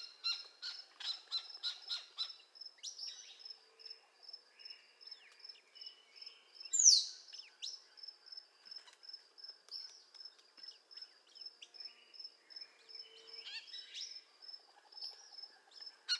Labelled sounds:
Rose-throated Becard (Pachyramphus aglaiae)
- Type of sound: call